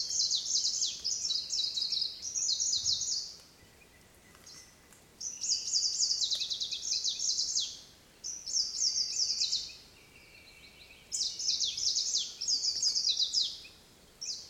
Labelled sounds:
Greenish Warbler (Phylloscopus trochiloides)
- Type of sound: song